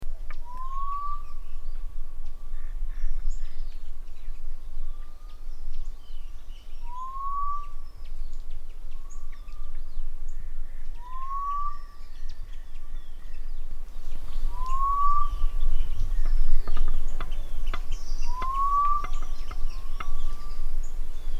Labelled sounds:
Hill Partridge (Arborophila torqueola)
- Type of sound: call
- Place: Eaglenest Wildlife Sanctuary, Arunachal Pradesh, India
- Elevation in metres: 2800
- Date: 2011-04-17 11:30